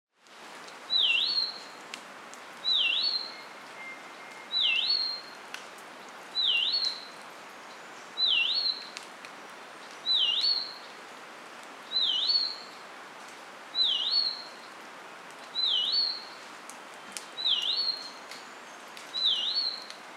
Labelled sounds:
Grey-streaked Honeyeater (Ptiloprora perstriata)